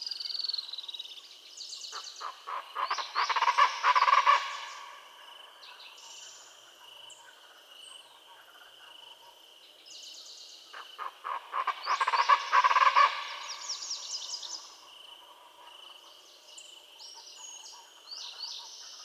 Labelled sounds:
West Mexican Chachalaca (Ortalis poliocephala)
- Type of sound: song